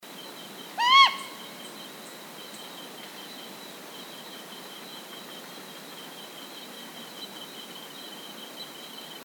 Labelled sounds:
Stygian Owl (Asio stygius)
- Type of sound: call
- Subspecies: stygius
- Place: Vale das Taquaras, RJ, Brazil
- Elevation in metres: 1000
- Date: 2009-07-13 17:54